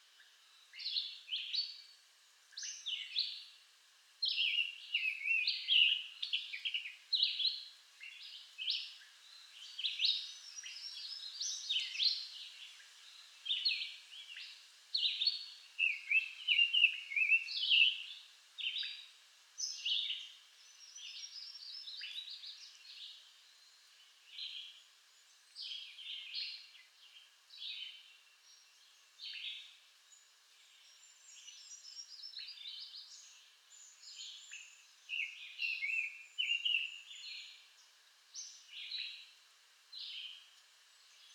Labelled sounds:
Summer Tanager (Piranga rubra)
- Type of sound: song